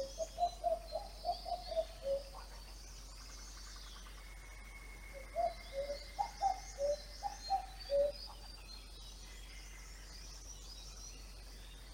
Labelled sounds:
Common Cuckoo (Cuculus canorus)